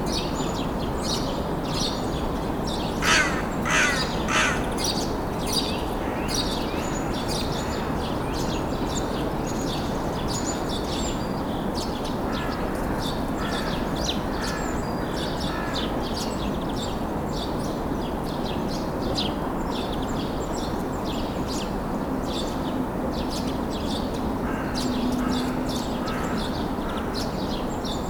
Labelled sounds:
Eurasian Tree Sparrow (Passer montanus)